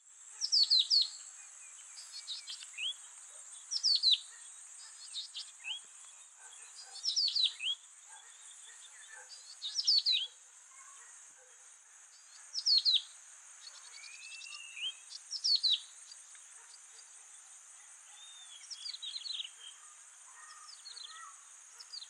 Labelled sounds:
Yellow-bellied Prinia (Prinia flaviventris)
- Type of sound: song
- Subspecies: delacouri
- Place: Ban Donepamay lake, Vientiane, Vientiane Prefecture, Laos
- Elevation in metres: 170
- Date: 2023-05-15 17:15